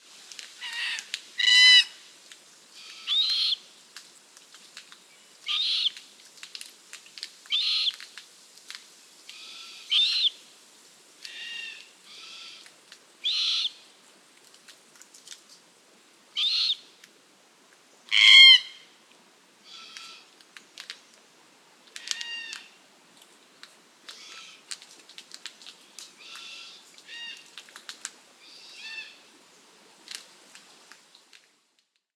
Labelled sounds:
Red-tailed Black Cockatoo (Calyptorhynchus banksii)
- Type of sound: call
- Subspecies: naso
- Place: Porongurup National Park, Western Australia, Australia
- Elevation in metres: 320
- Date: 2017-07-30 09:00